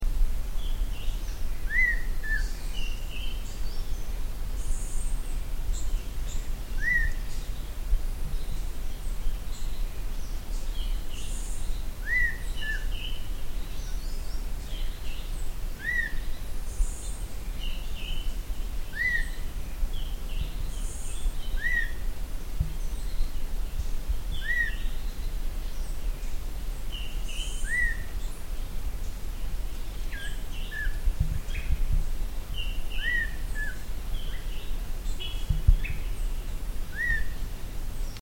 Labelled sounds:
Large-headed Flatbill (Ramphotrigon megacephalum)
- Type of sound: song
- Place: Braço Paula Ramos, between Luiz Alves and Massaranduba, Santa Catarina, Brazil
- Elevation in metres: 330
- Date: 2008-08-06